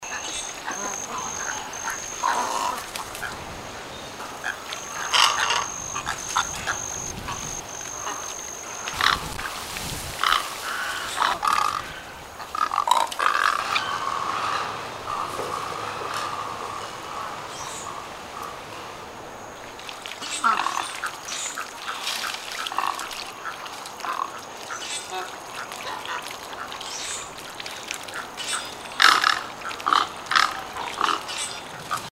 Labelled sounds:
Snowy Egret (Egretta thula)
- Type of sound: call
- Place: Arthur R. Mitchell Loxahatchee Natonal Wildlife Refuge, Palm Beach, Florida, United States
- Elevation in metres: 0
- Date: 2013-04-13 11:00
- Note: Several birds in a mixed group of Great Egret, White Ibis, Wood Stork and a Limpkin. The splashing water you can hear are the small fish that they were fishing for on the surface